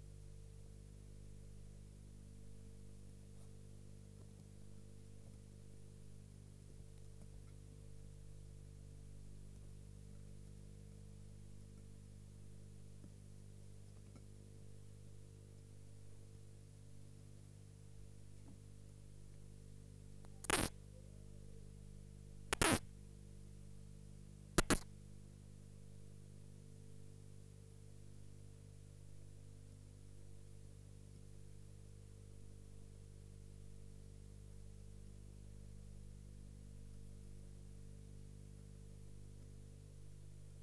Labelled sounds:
Cyprian Plump Bush-cricket (Isophya mavromoustakisi)
- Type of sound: calling song